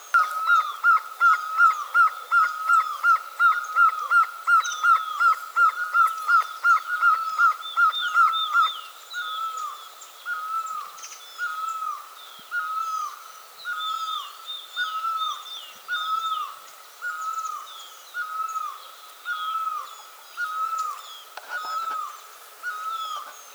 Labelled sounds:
Great Barbet (Psilopogon virens)
- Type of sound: duet, song
- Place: Nainital (near Ghuggu Kham), Kumaon Division, Uttarakhand, India
- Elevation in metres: 2100
- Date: 2023-02-16 16:30
- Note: Duet in tall trees at edge of fields below Ghughukam